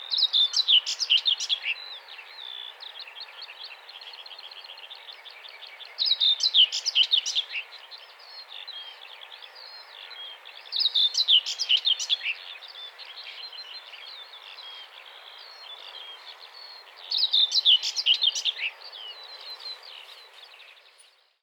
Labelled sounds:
Common Whitethroat (Curruca communis)
- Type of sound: song